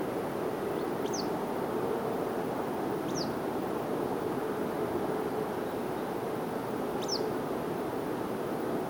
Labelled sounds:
Western Yellow Wagtail (Motacilla flava)
- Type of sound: flight call, nocturnal flight call
- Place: Saint-Rambert-d'Albon, Drôme, Auvergne-Rhône-Alpes, France
- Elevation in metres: 160
- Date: 2019-09-07 05:30